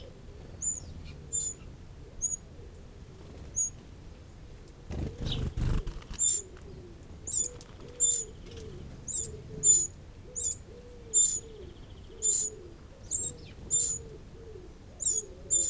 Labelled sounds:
Eurasian Wren (Troglodytes troglodytes)
- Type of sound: call
- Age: juvenile
- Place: Ryedale District (near Helperthorpe), North Yorkshire, England, United Kingdom
- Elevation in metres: 80
- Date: 2014-07-19 05:35
- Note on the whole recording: Wren fledgling calls ... recorded close to a nest ... not filtered ... Olympus LS 11 integral mics